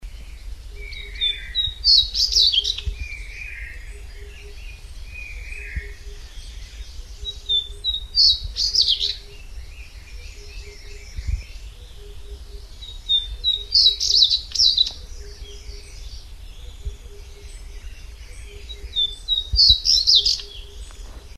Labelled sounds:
White-bellied Redstart (Luscinia phaenicuroides)
- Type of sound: Song
- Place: Emei Shan National Park, Sichuan, China
- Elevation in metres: 2100
- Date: 2004-06-01